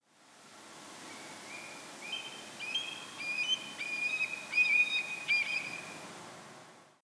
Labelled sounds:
Eurasian Stone-curlew (Burhinus oedicnemus)
- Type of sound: nocturnal flight call
- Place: Cordes-sur-Ciel, Tarn, Occitanie, France
- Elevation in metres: 280
- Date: 2020-03-07 02:00